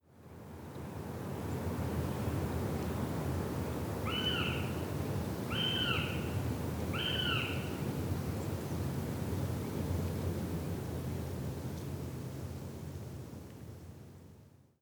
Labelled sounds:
Northern Goshawk (Accipiter gentilis)
- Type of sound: call
- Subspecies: gentilis
- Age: adult
- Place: Naturpark Stromberg-Heuchelberg, Baden-Württemberg, Germany
- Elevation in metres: 400
- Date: 2020-03-31 17:25
- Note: Unattended recording from frequently used forest track in mixed forest. High-pass filter 75 Hz 48 dB, Volume +10 dB. Extract of XC585603. Equipment: Sony PCM-D100. Not exact location due to conservation